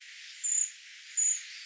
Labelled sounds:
Eurasian Treecreeper (Certhia familiaris)
- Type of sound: call
- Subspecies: macrodactyla
- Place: Winterswijk Woold, Winterswijk, Gelderland, Netherlands
- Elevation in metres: 40
- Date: 2014-02-02 13:15
- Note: Breeding location of this taxon